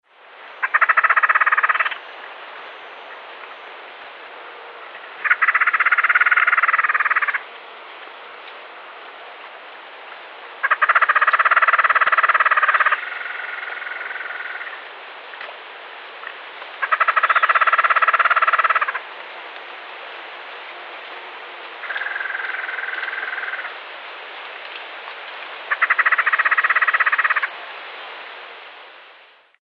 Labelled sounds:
Bolivian Slaty Antshrike (Thamnophilus sticturus)
- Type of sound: song
- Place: Estancia Caparu, Santa Cruz, Bolivia
- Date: 2006-11-05